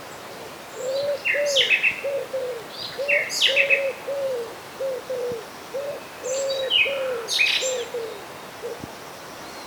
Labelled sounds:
Common Wood Pigeon (Columba palumbus)
- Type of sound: song
- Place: Vila Nova de Cacela (near Tavira), Vila Real de Santo António, Faro, Portugal
- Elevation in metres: 0
- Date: 2019-05-04 20:00